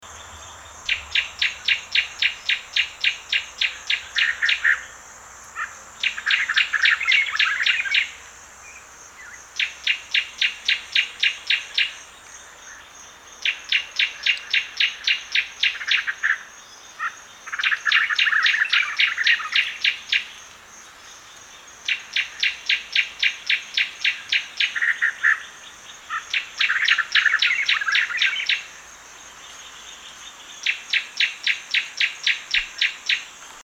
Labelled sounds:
Green-backed Camaroptera (Camaroptera brachyura)
- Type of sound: call, song
- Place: Nkwadzi Hills Forest, Nkhata Bay, Northern Region, Malawi
- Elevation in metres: 550
- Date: 2023-10-04